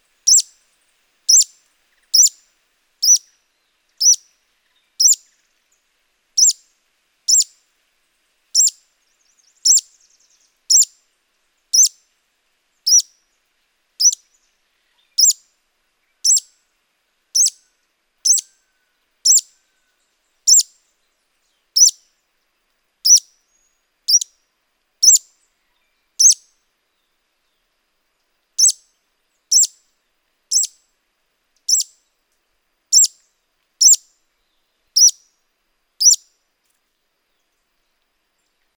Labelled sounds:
Inca Flycatcher (Leptopogon taczanowskii)
- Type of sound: call